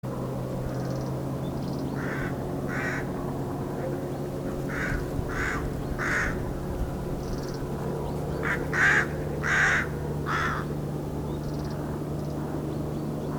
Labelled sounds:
Rook (Corvus frugilegus)
- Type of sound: call
- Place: Mumra, Ikryaninsky District, Astrakhan Oblast, Russian Federation
- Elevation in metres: -30
- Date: 2021-10-01 08:00